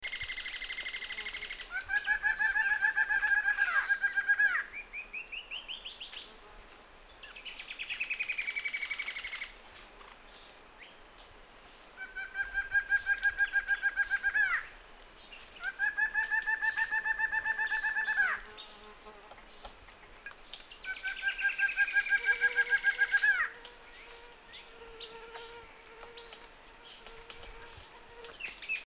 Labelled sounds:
Plain-winged Antshrike (Thamnophilus schistaceus)
- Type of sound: song
- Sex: male
- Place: Carauari, State of Amazonas, Gume do Facão, Brazil
- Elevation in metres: 90
- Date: 2019-08-02 16:00
- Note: Habitat: terra firme, Sex: male and female singing